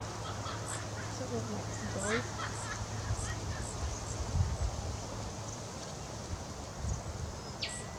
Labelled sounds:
Southern Emu-wren (Stipiturus malachurus)
- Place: Panboola Wetlands, Bega Valley Shire Council, New South Wales, Australia
- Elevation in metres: 0
- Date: 2020-10-05 10:01